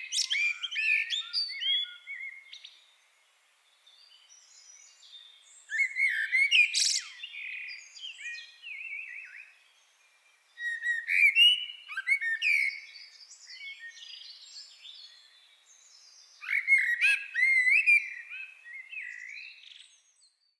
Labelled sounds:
Common Blackbird (Turdus merula)
- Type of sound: song